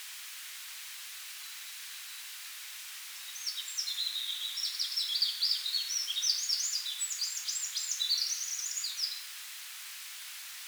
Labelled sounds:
Eurasian Wren (Troglodytes troglodytes)
- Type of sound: call, song
- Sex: male
- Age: adult
- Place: Suburbs of Sapporo, Hokkaido, Japan
- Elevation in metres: 90
- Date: 2023-03-29 05:00